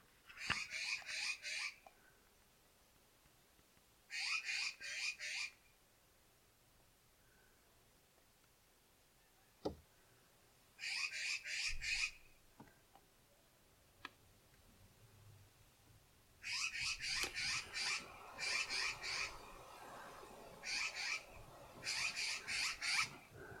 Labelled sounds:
Asir Magpie (Pica asirensis)
- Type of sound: call
- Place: Bihan, Abha, Aseer Province, Saudi Arabia
- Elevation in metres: 2700
- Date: 2020-01-11 08:30